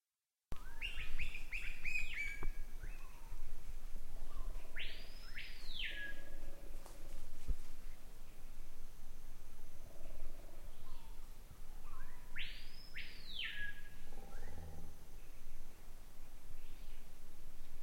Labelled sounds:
Cream-colored Woodpecker (Celeus flavus)
- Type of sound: drumming, song
- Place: Honey Pond, Karanambu Ranch, Guyana
- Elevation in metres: 100
- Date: 2010-03-19 18:15
- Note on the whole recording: natural vocalization, seen well